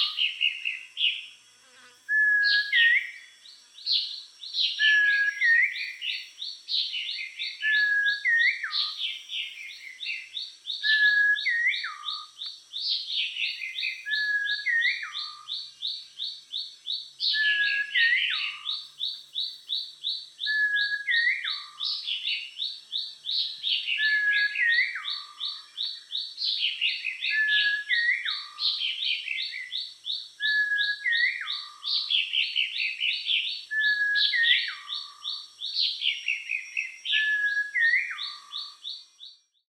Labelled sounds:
Large Wren-Babbler (Turdinus macrodactylus)
- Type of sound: song